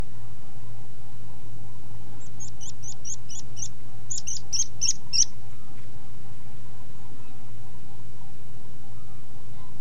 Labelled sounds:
European Rock Pipit (Anthus petrosus)
- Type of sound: flight call
- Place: Derrynafinnia, County Cork, Ireland
- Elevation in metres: 10
- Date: 2021-05-01 8:00